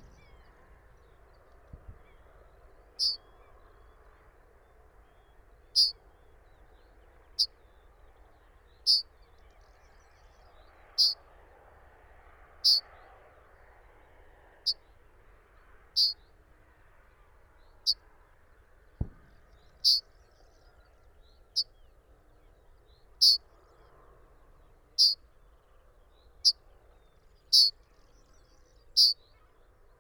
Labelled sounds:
Yellowhammer (Emberiza citrinella)